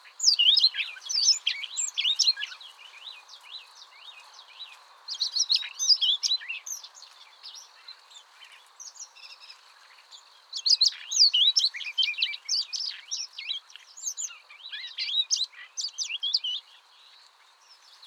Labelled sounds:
Siberian Rubythroat (Calliope calliope)
- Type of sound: subsong
- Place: Shek Wu Wai, New Territories, Hong Kong, China
- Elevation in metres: 10
- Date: 2020-11-13 08:30
- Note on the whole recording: Tall dense grass. Normalised, 24dB HP filt 1kHz